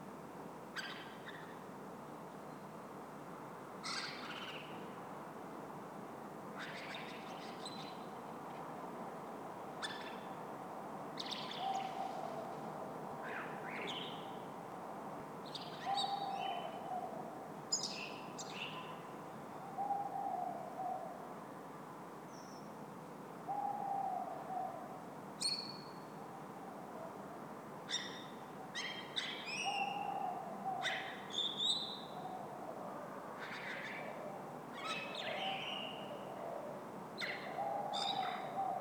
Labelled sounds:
Chinese Blackbird (Turdus mandarinus)